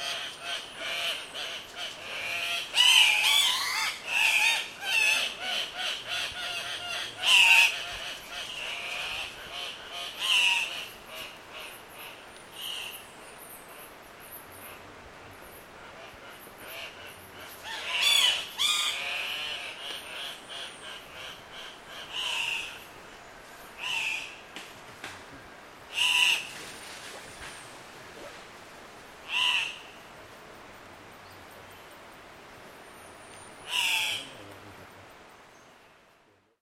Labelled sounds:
Andean Cock-of-the-rock (Rupicola peruvianus)
- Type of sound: call